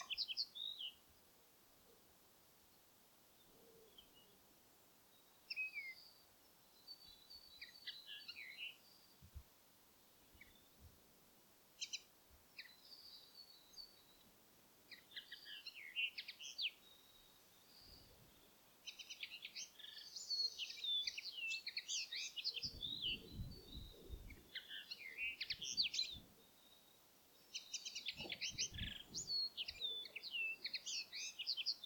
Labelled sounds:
Common Linnet (Linaria cannabina)
- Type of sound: song